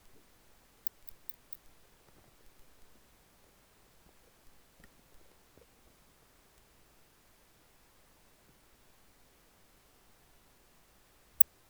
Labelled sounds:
Poecilimon martinae
- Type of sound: calling song
- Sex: male
- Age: adult
- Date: 2010-06-01 23:18
- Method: studio recording
- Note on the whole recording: original filename: POMT1002.wav